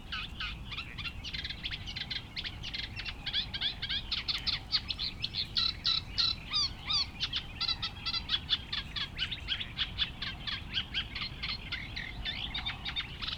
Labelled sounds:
Eurasian Reed Warbler (Acrocephalus scirpaceus)
- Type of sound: song